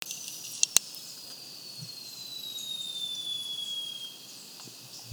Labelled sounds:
Sharpbill (Oxyruncus cristatus)
- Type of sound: song
- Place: São Miguel Arcanjo, São Paulo, Brazil
- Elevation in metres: 800
- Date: 2020-06-18 06:30
- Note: FCF 2856